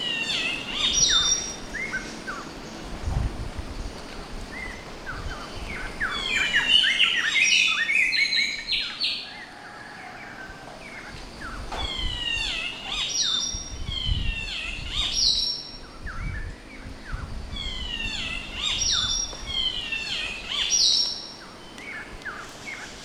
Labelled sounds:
Balicassiao (Dicrurus balicassius)
- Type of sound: song